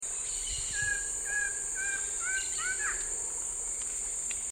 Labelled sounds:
Mouse-colored Antshrike (Thamnophilus murinus)
- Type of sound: song
- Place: Musacarucha, Loreto, Peru
- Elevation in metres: 150
- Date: 2013-06-05